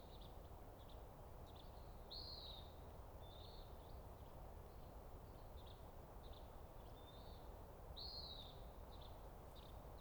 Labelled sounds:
Western Wood Pewee (Contopus sordidulus)
- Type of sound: call